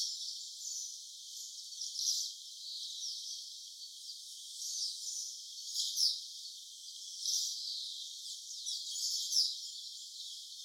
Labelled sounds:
Mascarene Martin (Phedina borbonica)
- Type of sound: flight call